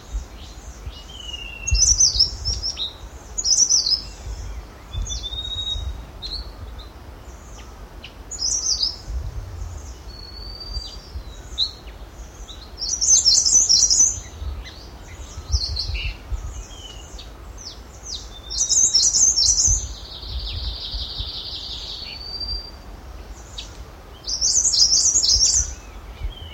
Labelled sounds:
Davison's Leaf Warbler (Phylloscopus intensior)
- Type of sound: song